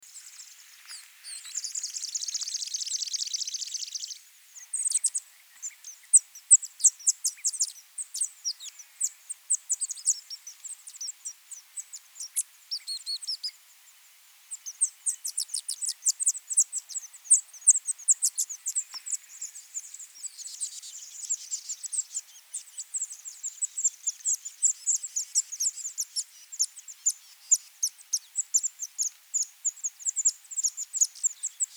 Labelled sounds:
White-winged Fairywren (Malurus leucopterus)
- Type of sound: song
- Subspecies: leuconotus
- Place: Wild Dog Hill area, Whyalla, South Australia, Australia
- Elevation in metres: 70
- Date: 2015-10-29 08:32